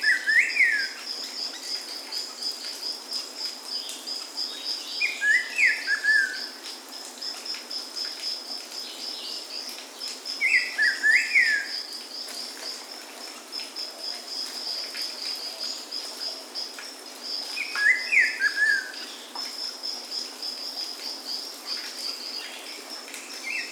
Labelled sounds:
Black-throated Grosbeak (Saltator fuliginosus)
- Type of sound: song